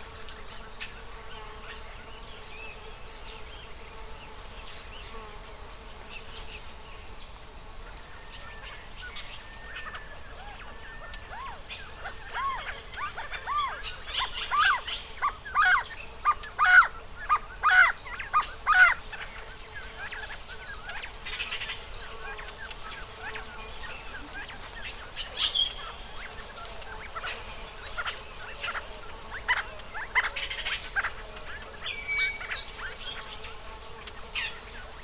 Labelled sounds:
Elegant Quail (Callipepla douglasii)
- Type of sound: song